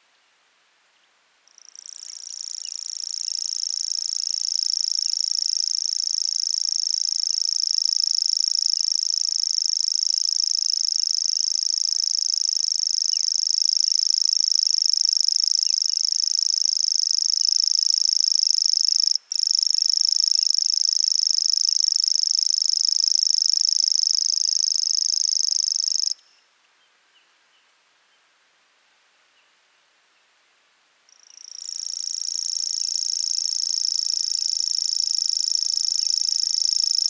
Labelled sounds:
Common Grasshopper Warbler (Locustella naevia)
- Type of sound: song